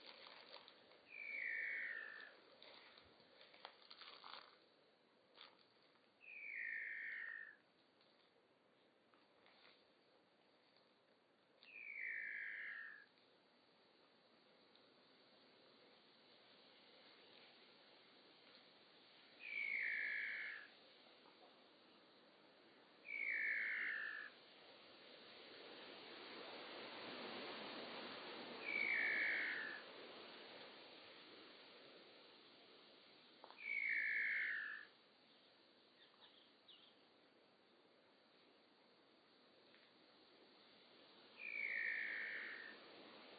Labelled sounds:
Giant Antshrike (Batara cinerea)
- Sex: female
- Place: Cerro León, Parque Nacional Defensores del Chaco, Alto Paraguay, Paraguay
- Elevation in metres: 166
- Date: 2021-07-27 09:00
- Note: The original recording was trimmed and filtered. Dry Chaco Forest near a waterhole Female was alone and feeding on ants on the ground